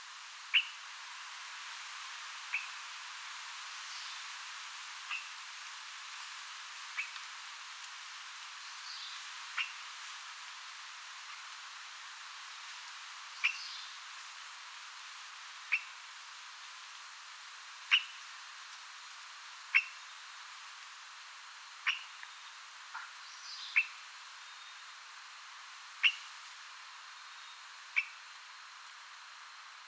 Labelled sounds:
Great Curassow (Crax rubra)
- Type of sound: call
- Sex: male
- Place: Calakmul, Campeche, Mexico
- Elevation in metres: 240
- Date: 2016-08-17 08:00